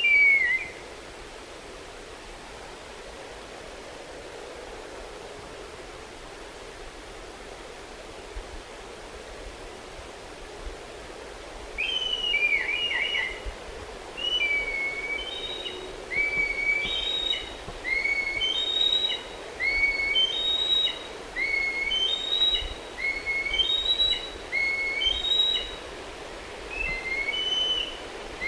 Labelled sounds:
Red Kite (Milvus milvus)
- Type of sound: call